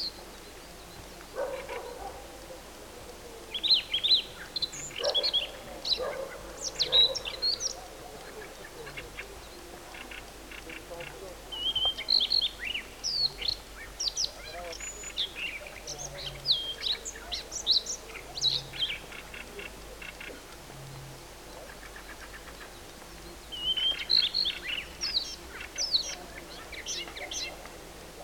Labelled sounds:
Siberian Rubythroat (Calliope calliope)
- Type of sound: song